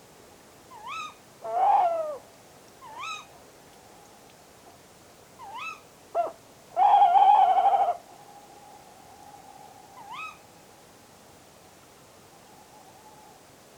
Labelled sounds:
Tawny Owl (Strix aluco)